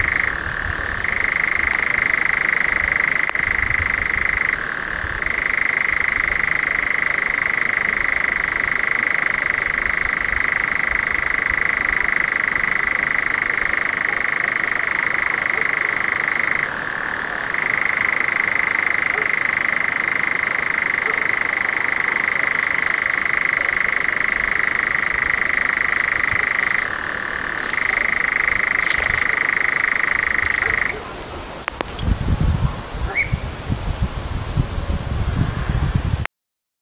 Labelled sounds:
European Nightjar (Caprimulgus europaeus)